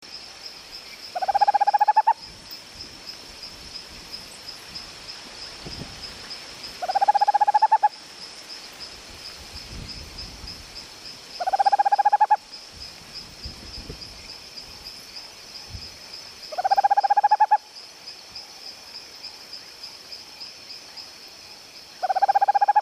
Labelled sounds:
Tropical Screech Owl (Megascops choliba)
- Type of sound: song
- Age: adult
- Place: Chapada dos Guimarães, Mato Grosso, Brazil
- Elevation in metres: 750
- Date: 2019-11-19 20:00